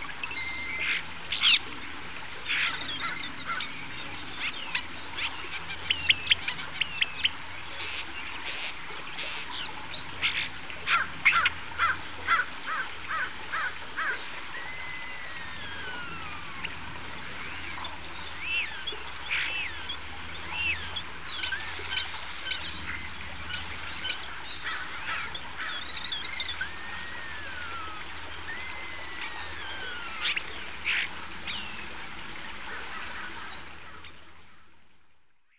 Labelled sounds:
Common Starling (Sturnus vulgaris)